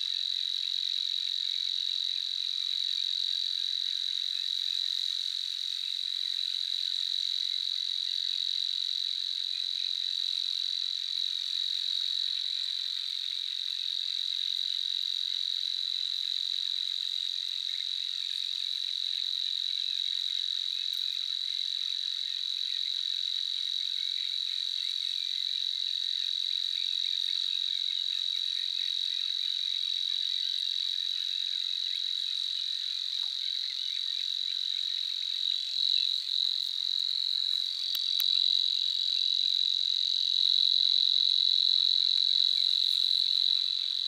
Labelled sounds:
Savi's Warbler (Locustella luscinioides)
- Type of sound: song